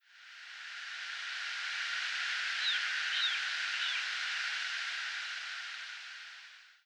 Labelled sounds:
Water Rail (Rallus aquaticus)
- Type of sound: flight call
- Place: Tychy Hetmańska (near Tychy), Tychy, śląskie, Poland
- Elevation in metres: 260
- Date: 2019-07-02 22:57
- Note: Nocturnal recording in the city, high pass filter 2000 Hz 24 dB, low pass filter 5000 Hz 24dB, ZOOM H1